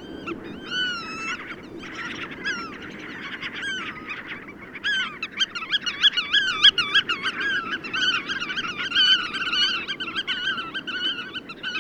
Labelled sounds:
Black-tailed Godwit (Limosa limosa)